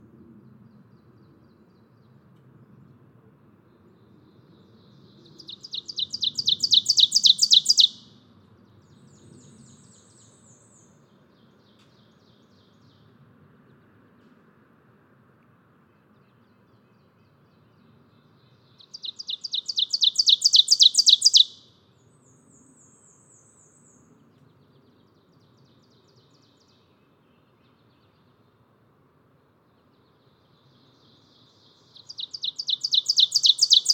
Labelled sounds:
Ovenbird (Seiurus aurocapilla)
- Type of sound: song
- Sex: male
- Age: adult
- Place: Lancy Brook Wetlands Brookline / Mason, Hillsborough County, New Hampshire, United States
- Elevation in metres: 110
- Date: 2021-05-16 06:00